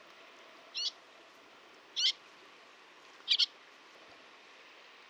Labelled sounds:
Little Tern (Sternula albifrons)
- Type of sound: call, flight call
- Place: Matsalu National Park, Ridala Parish, Läänemaa, Estonia
- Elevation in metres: 0
- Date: 2020-07-09 08:30